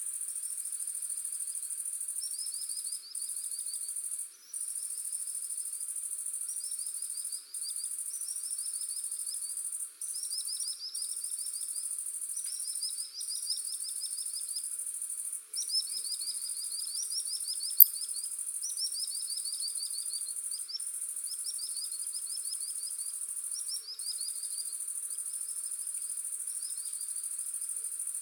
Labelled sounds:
Common Sandpiper (Actitis hypoleucos)
- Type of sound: nocturnal flight call
- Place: Coulaines, Sarthe, Pays de la Loire, France
- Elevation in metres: 50
- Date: 2020-08-11 23:30